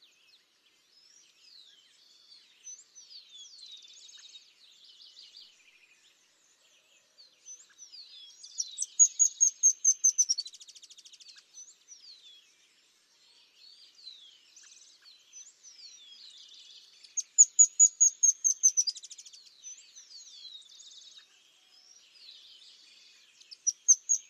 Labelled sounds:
Ash-browed Spinetail (Cranioleuca curtata)